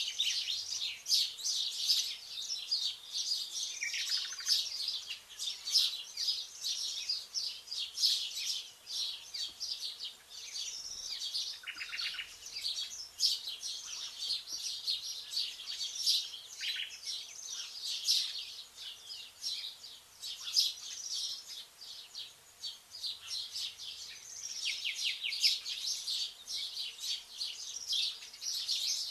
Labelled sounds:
House Sparrow (Passer domesticus)